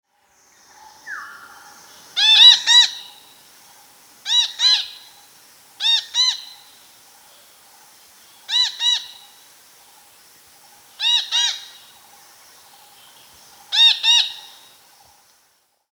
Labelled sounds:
Red-breasted Parakeet (Psittacula alexandri)
- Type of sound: call
- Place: Cat Tien National Park, Cochinchina, Vietnam
- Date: 2003-02-27